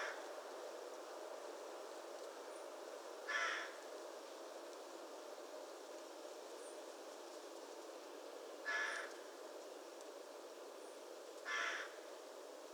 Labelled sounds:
Carrion Crow (Corvus corone)